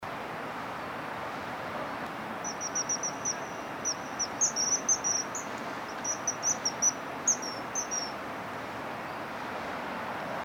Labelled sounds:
Common Kingfisher (Alcedo atthis)
- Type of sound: call, flight call
- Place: Batumi, Adjara, Georgia
- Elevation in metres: 10
- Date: 2014-10-04 06:30
- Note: habitat: pond in urban area behaviour: call in flight